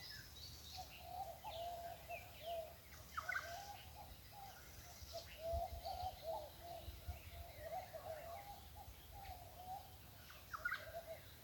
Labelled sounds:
Green Oriole (Oriolus flavocinctus)
- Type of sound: song